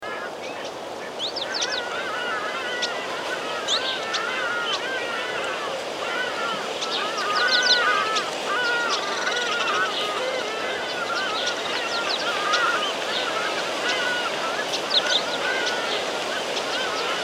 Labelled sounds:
Hadada Ibis (Bostrychia hagedash)
- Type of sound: call
- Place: Chiredzi, Masvingo Province, Zimbabwe
- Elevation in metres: 300
- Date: 2019-12-05 17:00